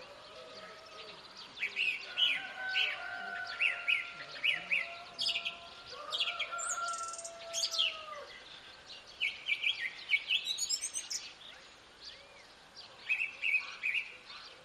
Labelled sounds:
Song Thrush (Turdus philomelos)
- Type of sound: song